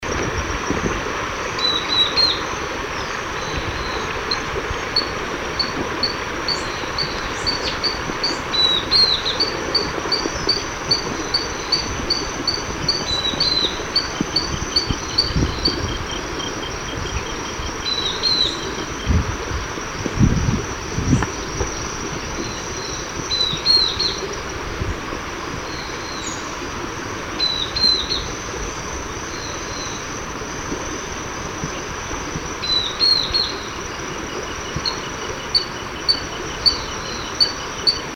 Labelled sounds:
Tumbes Pewee (Contopus punensis)
- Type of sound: call, song, song/call
- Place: Guayas: Río California, Ecuador
- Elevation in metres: 100
- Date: 1992-07-13